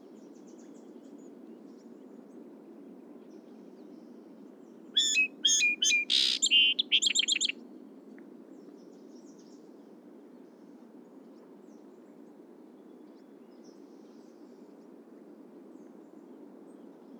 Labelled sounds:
Song Sparrow (Melospiza melodia)
- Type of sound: song